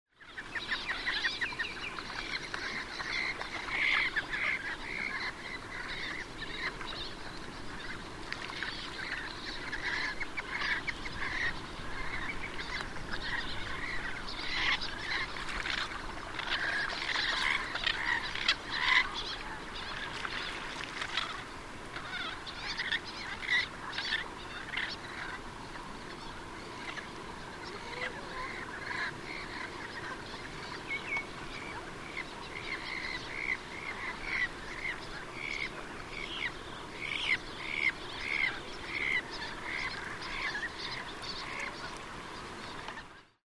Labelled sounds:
Bernier's Teal (Anas bernieri)
- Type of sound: call
- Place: Ampitsopitsoka, Mahajanga, Madagascar
- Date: 2012-10-12 11:00